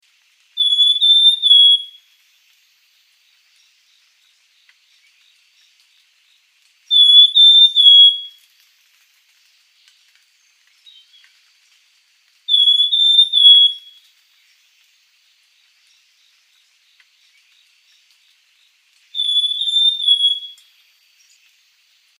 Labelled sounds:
Spot-necked Babbler (Stachyris strialata)
- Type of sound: song
- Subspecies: tonkinensis
- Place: Cuc Phuong National Park, Vietnam
- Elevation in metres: 500
- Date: 2010-03-21